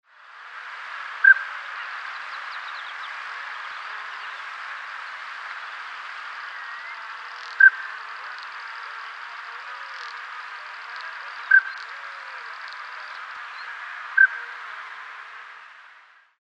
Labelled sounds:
Yellow-billed Pintail (Anas georgica)
- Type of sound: call
- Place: Saladillo, Buenos Aires, Argentina
- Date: 2006-02-12